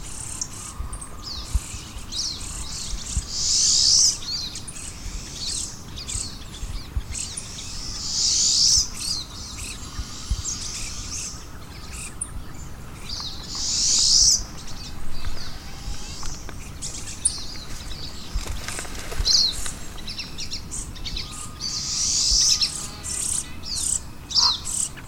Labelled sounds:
Pine Siskin (Spinus pinus)
- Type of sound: call